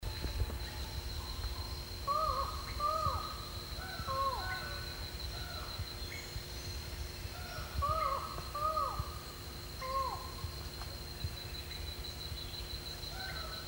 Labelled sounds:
Buckley's Forest Falcon (Micrastur buckleyi)
- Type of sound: song
- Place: Napo: V.Sumaco: 1 km S "Wild Sumaco Lodge", Ecuador
- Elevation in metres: 1400
- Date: 2009-02-16 07:00
- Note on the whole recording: 2 birds (duet?). Humid forest